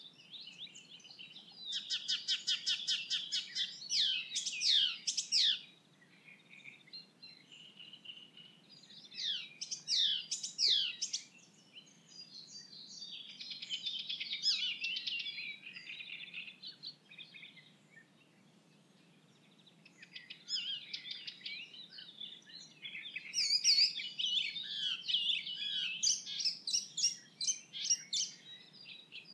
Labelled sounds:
Icterine Warbler (Hippolais icterina)
- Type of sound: song
- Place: Oder-Spree (near Spreenhagen), Brandenburg, Germany
- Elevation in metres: 40
- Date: 2022-05-22 07:02